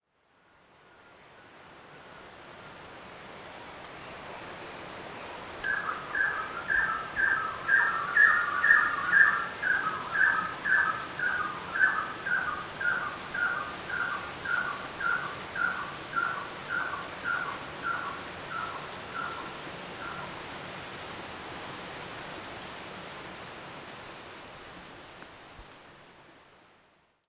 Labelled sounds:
Dark-backed Wood Quail (Odontophorus melanonotus)
- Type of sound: duet, song
- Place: Reserva Natural río Ñambí, Vereda el Barro, Altaquer, Barbacoas, Nariño., Colombia
- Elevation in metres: 1350
- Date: 2014-01-27 06:41
- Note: Distance: 40 m to mic. ID accurancy: 90%. Habitat: Understory of low montane rain forest. Code: NAMBI _1451. TASCAM DR 100 MKII with Sennheiser ME 66